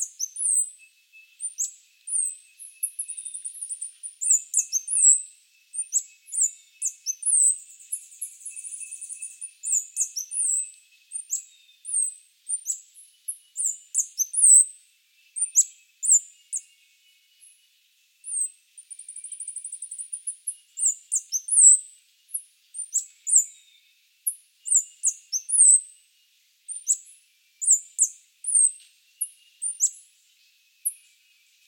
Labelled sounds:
Sierra Nevada Brushfinch (Arremon basilicus)
- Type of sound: song